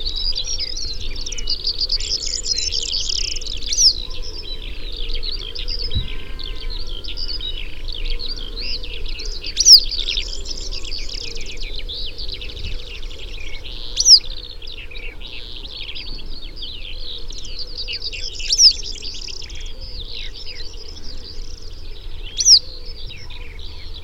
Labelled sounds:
Western Yellow Wagtail (Motacilla flava)
- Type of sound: call